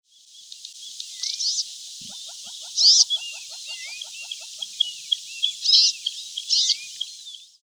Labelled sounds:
Bushveld Pipit (Anthus caffer)
- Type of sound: call
- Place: Vaalkop Dam, Bird Sanctuary section, North West, South Africa
- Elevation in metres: 1000
- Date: 2015-12-26 10:30